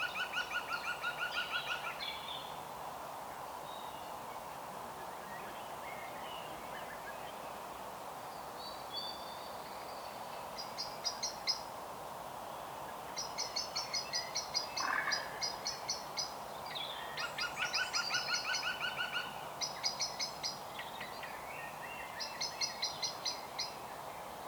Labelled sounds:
European Green Woodpecker (Picus viridis)